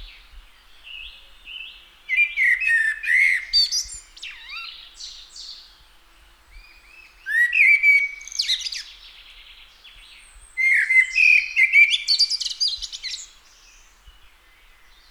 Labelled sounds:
Common Blackbird (Turdus merula)
- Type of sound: song